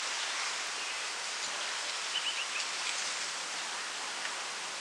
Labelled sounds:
Terek Sandpiper (Xenus cinereus)
- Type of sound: flight call
- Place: Arnhem, Arnhem, Gelderland, Netherlands
- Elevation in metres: 10
- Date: 2019-06-27 22:31
- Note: a rarity in The Netherlands